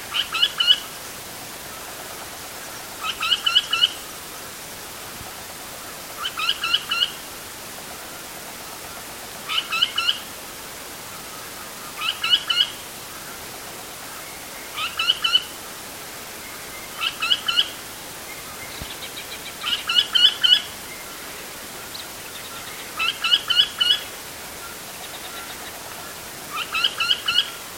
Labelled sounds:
Red-throated Wryneck (Jynx ruficollis)
- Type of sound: call
- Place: Graaff-Reinet, Western District, Eastern Cape, South Africa
- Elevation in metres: 1200
- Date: 2019-06-01 06:30